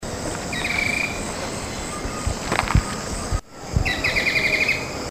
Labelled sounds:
Johannes's Tody-Tyrant (Hemitriccus iohannis)
- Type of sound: song
- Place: Brazil Rio Branco, state of Acre, Brazil
- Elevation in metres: 100
- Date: 2007-09-01 07:00